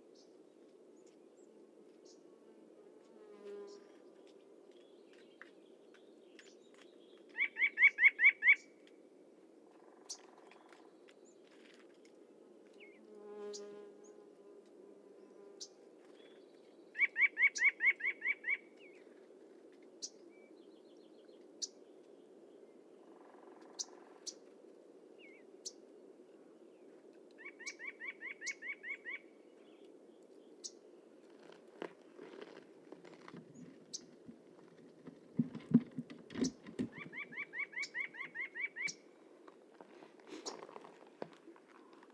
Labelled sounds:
White-breasted Nuthatch (Sitta carolinensis)